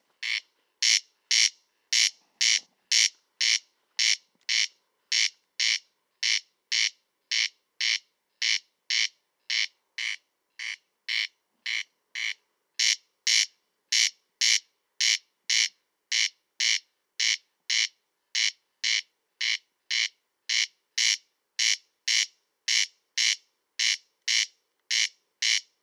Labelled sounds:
Corn Crake (Crex crex)
- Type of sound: song
- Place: Tiercé, Maine-et-Loire, Pays de la Loire, France
- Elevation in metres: 20
- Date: 2019-05-25 02:00